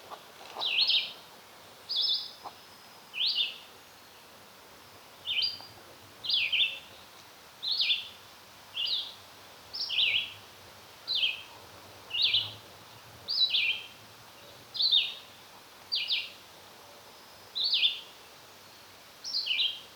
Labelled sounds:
Red-eyed Vireo (Vireo olivaceus)
- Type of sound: song